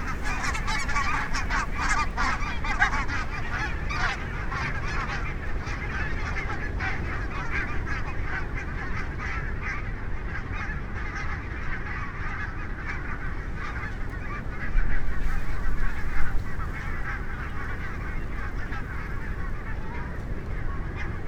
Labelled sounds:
Barnacle Goose (Branta leucopsis)